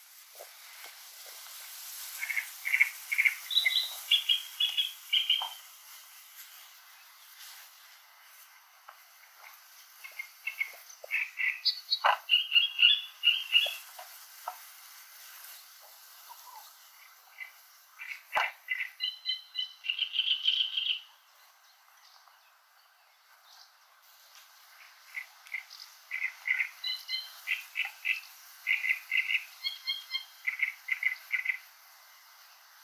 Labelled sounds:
Great Reed Warbler (Acrocephalus arundinaceus)
- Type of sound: song